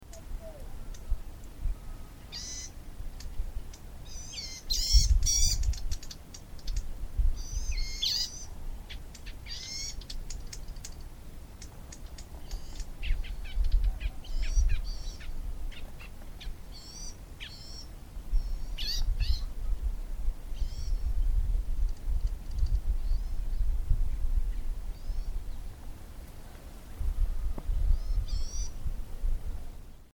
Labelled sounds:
Lazy Cisticola (Cisticola aberrans)
- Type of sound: call
- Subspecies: aberrans
- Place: Mbabane, Swaziland
- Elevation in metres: 1250
- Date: 2010-06-12 08:00
- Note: Note typical 'clicking' calls